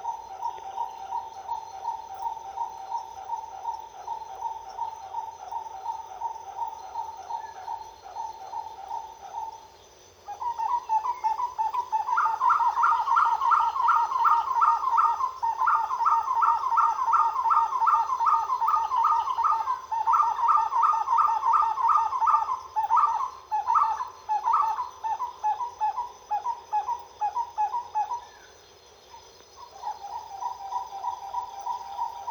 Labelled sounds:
Spot-winged Wood Quail (Odontophorus capueira)